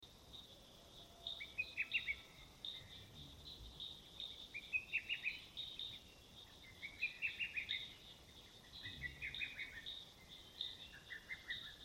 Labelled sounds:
Lesser Cuckoo (Cuculus poliocephalus)
- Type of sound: call
- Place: 20th Mile, Pedong, West Bengal, India
- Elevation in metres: 1700
- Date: 2016-06-01 05:30